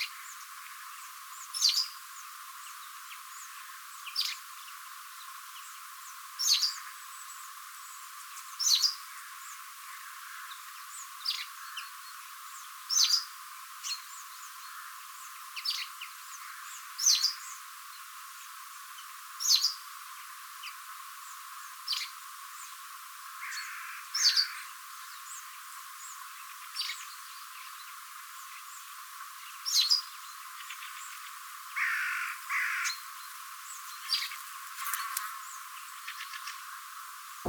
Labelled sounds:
White Wagtail (Motacilla alba)
- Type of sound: call